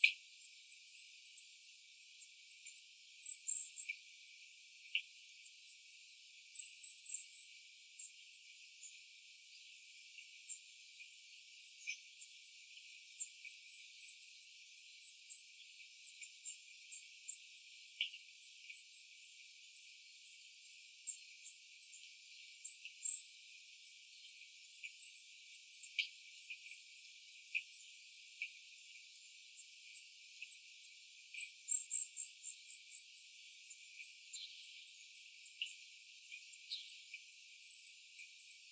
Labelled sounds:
Goldcrest (Regulus regulus)
- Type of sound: call